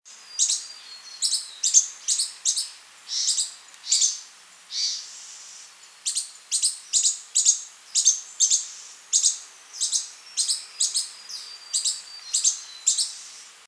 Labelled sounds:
Pallid Spinetail (Cranioleuca pallida)
- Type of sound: call
- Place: Itatiaia National Park. Agulhas Negras road, Brazil
- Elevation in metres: 2100
- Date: 1997-07-05 08:48